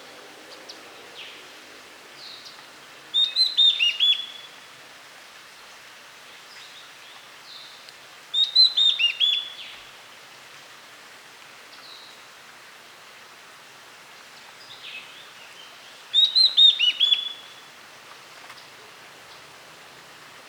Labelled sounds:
Mountain Wren-Babbler (Gypsophila crassa)
- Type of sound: song